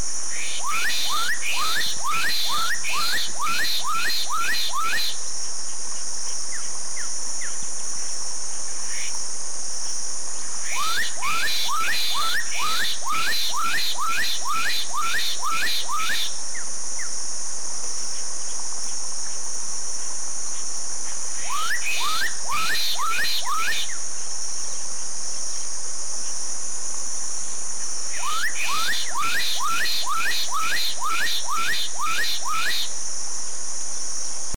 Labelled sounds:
Black-capped Donacobius (Donacobius atricapilla)
- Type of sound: song